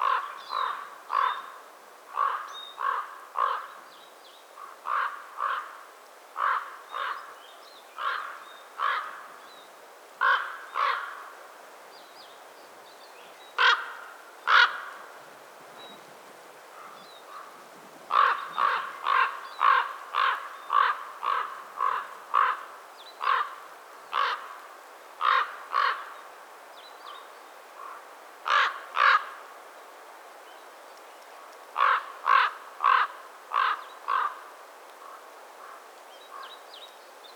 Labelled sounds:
Northern Raven (Corvus corax)